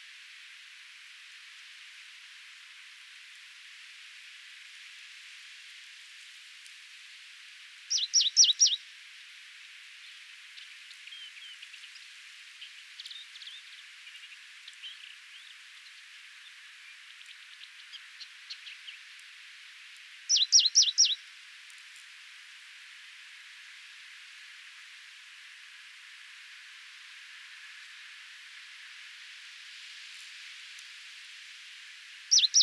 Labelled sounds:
Dusky Warbler (Phylloscopus fuscatus)
- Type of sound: song